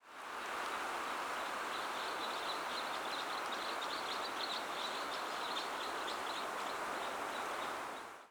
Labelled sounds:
Red Crossbill (Loxia curvirostra)
- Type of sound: call
- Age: adult
- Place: Hel, Puck County, Pomeranian Voivodeship, Poland
- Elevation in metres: 10
- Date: 2024-01-21 14:30